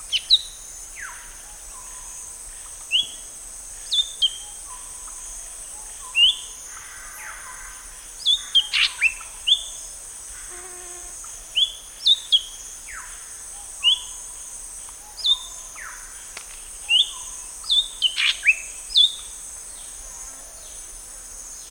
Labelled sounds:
Golden-fronted Leafbird (Chloropsis aurifrons)
- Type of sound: song